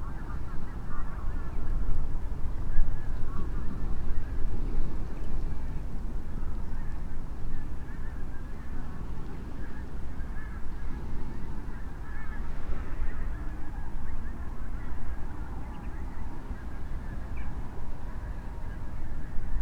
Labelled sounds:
Pink-footed Goose (Anser brachyrhynchus)